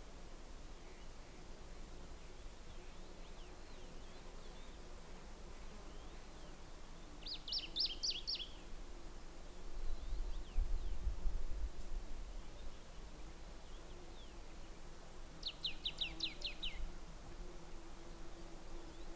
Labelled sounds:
Dusky Warbler (Phylloscopus fuscatus)
- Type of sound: song